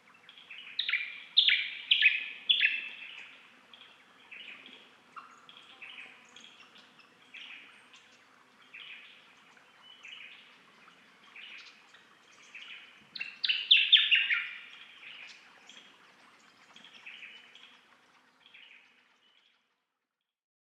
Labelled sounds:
Yellow-faced Honeyeater (Caligavis chrysops)
- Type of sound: song